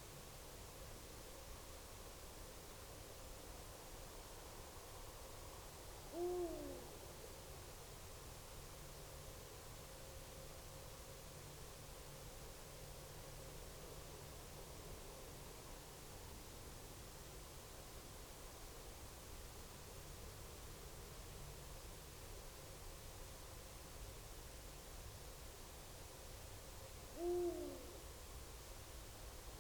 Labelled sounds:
Eurasian Eagle-Owl (Bubo bubo)
- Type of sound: song